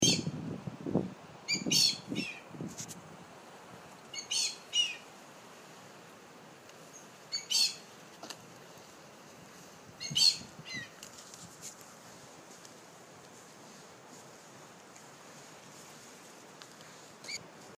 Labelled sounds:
Cuban Black Hawk (Buteogallus gundlachii)
- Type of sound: call
- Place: Sancti Spiritus, Cuba
- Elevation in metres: 2
- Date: 2014-10-26 17:44